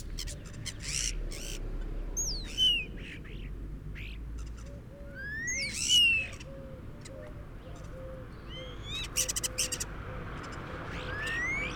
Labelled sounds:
Common Starling (Sturnus vulgaris)
- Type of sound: call, flight call, song
- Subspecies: vulgaris
- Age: adult
- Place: Ryedale District (near Helperthorpe), North Yorkshire, England, United Kingdom
- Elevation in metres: 80
- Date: 2021-01-10 09:58